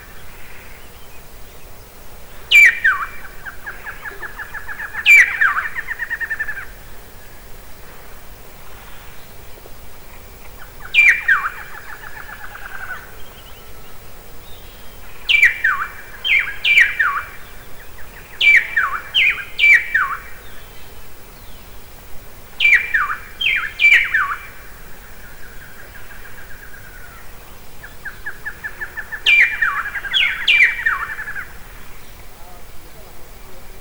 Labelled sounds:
Rosy Thrush-tanager (Rhodinocichla rosea)
- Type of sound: song